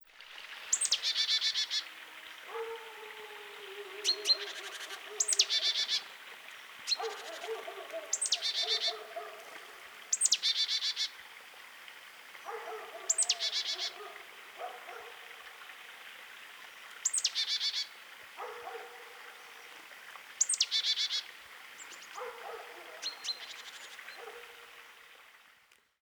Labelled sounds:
Great Tit (Parus major)
- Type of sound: call
- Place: Milhars, Tarn, Occitanie, France
- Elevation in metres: 170
- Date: 2016-12-18 15:35
- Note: Mimicry of Marsh Tit (Poecile palustris). High-pass filtered (1000Hz, 6dB)